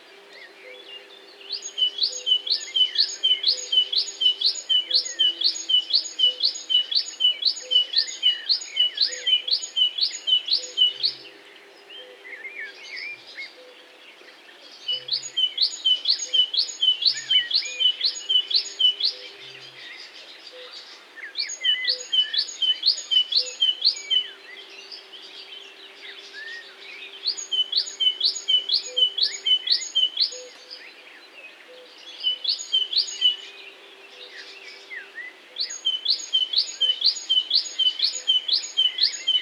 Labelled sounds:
Great Tit (Parus major)
- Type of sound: song